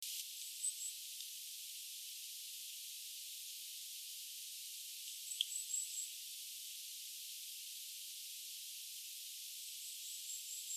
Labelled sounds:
Goldcrest (Regulus regulus)
- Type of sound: call
- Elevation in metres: 500
- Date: 2016-10-28 09:00
- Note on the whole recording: "contact call[?]" -- in mixed forest - sound was trapped